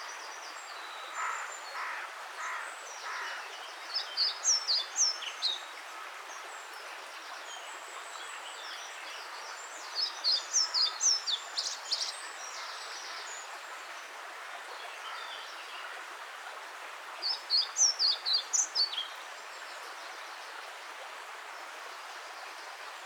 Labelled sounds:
European Pied Flycatcher (Ficedula hypoleuca)
- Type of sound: song